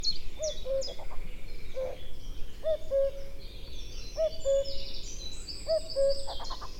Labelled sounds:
Common Cuckoo (Cuculus canorus)
- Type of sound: call, song
- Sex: male
- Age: adult
- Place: Bernissart, Hainaut, Wallonie, Belgium
- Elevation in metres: 20
- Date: 2020-05-21 09:30